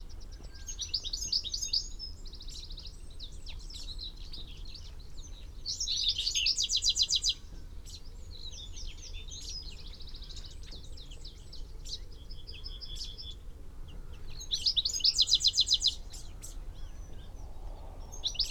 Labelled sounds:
European Goldfinch (Carduelis carduelis)
- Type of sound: call, flight call, song
- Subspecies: carduelis
- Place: Ryedale District, (near Weaverthorpe), North Yorkshire, England, United Kingdom
- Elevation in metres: 90
- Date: 2019-07-24 05:08
- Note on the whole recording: Goldfinch song ... call ... not filtered ... SASS on a tripod ... background noise